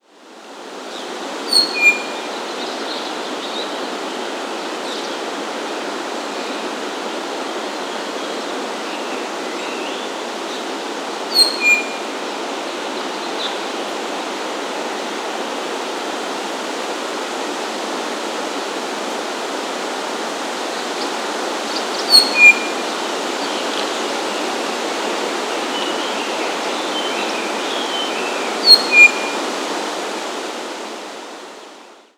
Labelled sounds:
Iiwi (Drepanis coccinea)
- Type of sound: call
- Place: Hosmer Grove, Haleakala N. P., Maui, Hawaiian Is., USA, United States
- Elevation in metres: 2000
- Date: 2016-06-14 07:21
- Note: Bird up high in non-native trees near campground